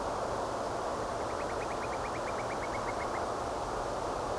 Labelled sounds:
Common Cuckoo (Cuculus canorus)
- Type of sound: nocturnal flight call
- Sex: female
- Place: Forêt de Sénart (near Montgeron), Essonne, Île-de-France, France
- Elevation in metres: 90
- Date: 2021-05-03 04:39
- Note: Une femelle